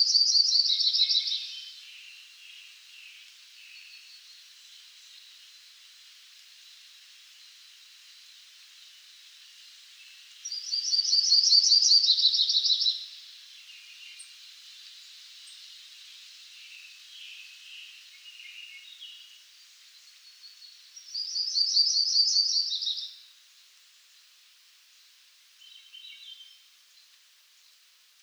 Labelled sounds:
Myrtle Warbler (Setophaga coronata)
- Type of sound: song